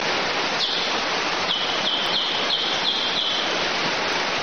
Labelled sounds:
Black-headed Bulbul (Brachypodius melanocephalos)
- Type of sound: call
- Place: Prague, Hlavní město Praha, Hlavní město Praha, Czech Republic
- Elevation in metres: 220
- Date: 2014-02-16 13:30
- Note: This ID of this recording has not yet been independently confirmed Recording from Prague ZOO